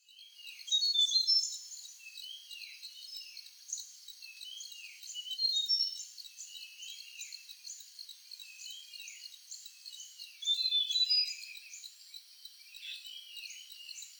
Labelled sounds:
Yellow-bellied Warbler (Abroscopus superciliaris)
- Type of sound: song
- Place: Hillside Lodge, Ban Xiang, Luang Prabang, Laos
- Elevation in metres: 550
- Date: 2021-04-13 06:30